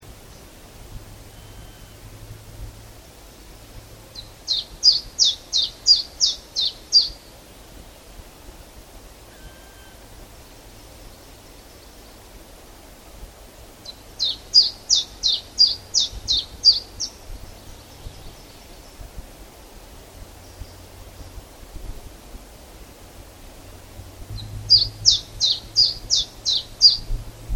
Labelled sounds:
Common Chiffchaff (Phylloscopus collybita)
- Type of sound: song
- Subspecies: collybita
- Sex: male
- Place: Borovata gora, Strelcha, Pazardzhik Province, Bulgaria
- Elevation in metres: 480
- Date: 2015-03-26 14:39